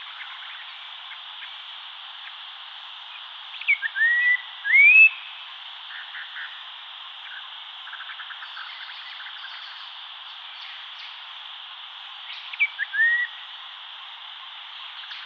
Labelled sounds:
Tanzanian Illadopsis (Illadopsis distans)